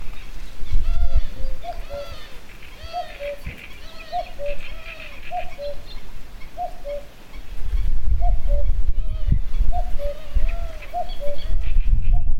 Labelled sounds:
Common Cuckoo (Cuculus canorus)
- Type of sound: song
- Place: Baix Ebre (near Deltebre), Tarragona, Catalonia, Spain
- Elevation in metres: 0
- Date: 2021-05-30 09:00